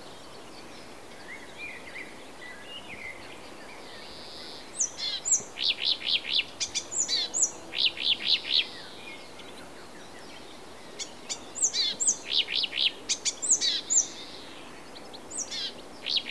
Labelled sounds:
Blyth's Reed Warbler (Acrocephalus dumetorum)